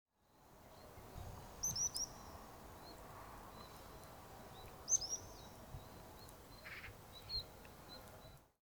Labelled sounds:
Common Sandpiper (Actitis hypoleucos)
- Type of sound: call
- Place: Acquapendente, Province of Viterbo, Lazio, Italy
- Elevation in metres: 240
- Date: 2022-08-14 08:00